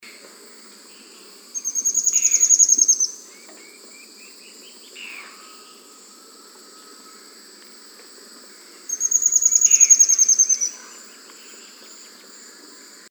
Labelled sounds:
Rufous-backed Stipplethroat (Epinecrophylla haematonota)
- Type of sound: song
- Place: Yasuní Research Station, Parque Nacional Yasuní, Orellana, Ecuador
- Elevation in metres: 280
- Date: 2011-01-07 8:00